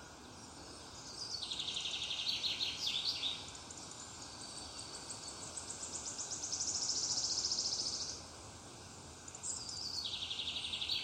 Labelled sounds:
Wood Warbler (Phylloscopus sibilatrix)
- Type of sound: song